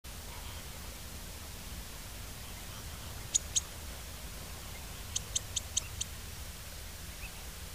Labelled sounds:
Zitting Cisticola (Cisticola juncidis)
- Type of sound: call
- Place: salinas de bonanza, sanlúcar de barrameda, cádiz, andalucía, Spain
- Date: 2016-08-07